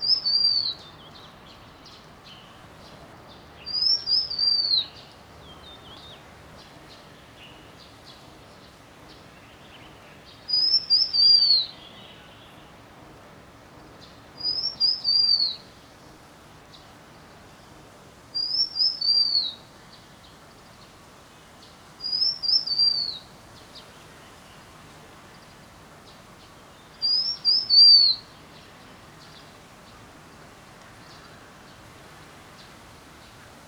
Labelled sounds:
Blue-winged Minla (Actinodura cyanouroptera)
- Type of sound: song